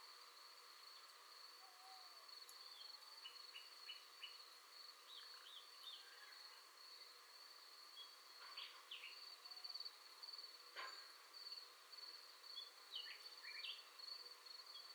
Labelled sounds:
Common Nightingale (Luscinia megarhynchos)